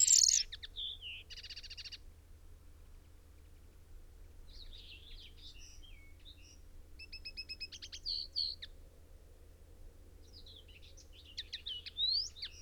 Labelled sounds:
Corn Bunting (Emberiza calandra)
- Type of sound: song